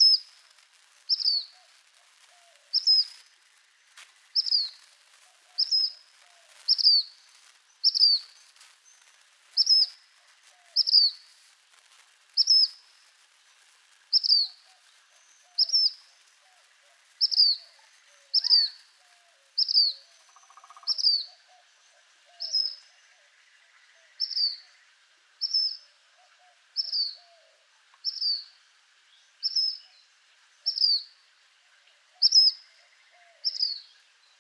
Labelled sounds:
Black Phoebe (Sayornis nigricans)
- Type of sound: dawn song